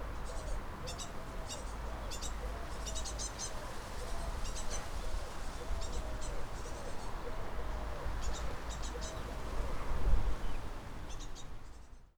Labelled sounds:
Great Tit (Parus major)